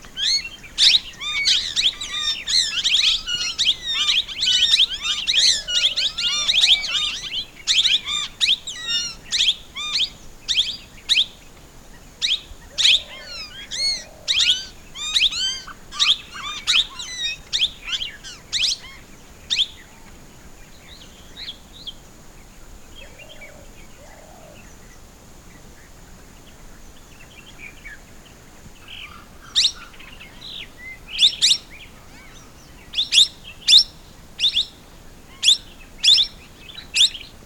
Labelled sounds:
Plum-headed Parakeet (Psittacula cyanocephala)
- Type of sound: call